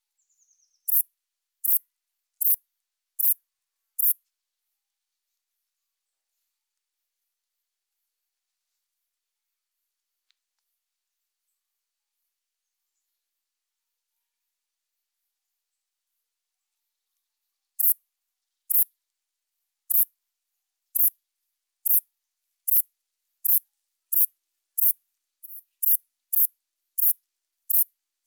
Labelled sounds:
Ephippiger diurnus
- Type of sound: calling song
- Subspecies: diurnus
- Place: Arrondissement de Gourdon (near Gramat), Lot, Occitanie, France
- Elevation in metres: 300
- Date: 2022-08-15 18:00